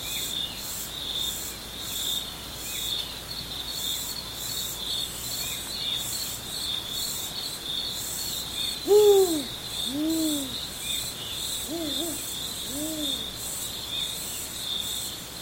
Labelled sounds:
Spotted Eagle-Owl (Bubo africanus)
- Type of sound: call